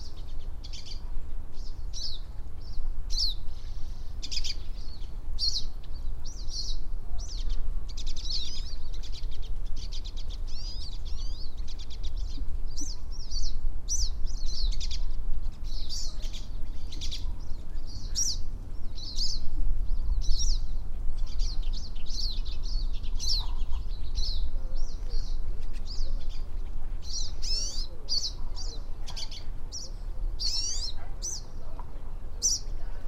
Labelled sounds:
Pine Siskin (Spinus pinus)